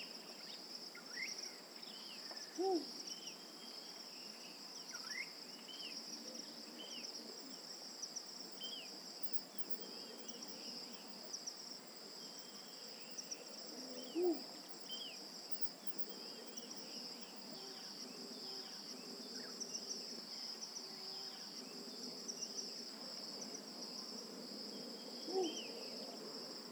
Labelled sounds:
Greyish Eagle-Owl (Bubo cinerascens)
- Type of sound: call